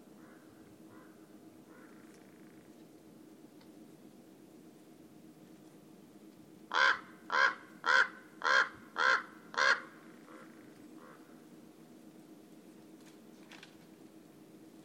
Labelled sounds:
Northern Raven (Corvus corax)
- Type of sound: call